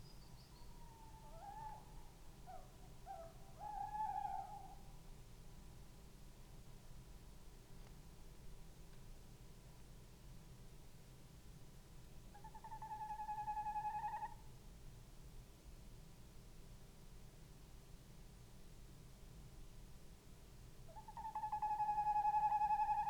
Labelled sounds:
Tawny Owl (Strix aluco)